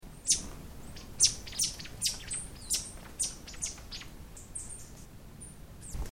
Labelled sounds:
Yellow-breasted Brushfinch (Atlapetes latinuchus)
- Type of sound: call
- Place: Distrito Metropolitano de Quito, Pichincha, Ecuador
- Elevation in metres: 3500
- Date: 2012-12-30 11:30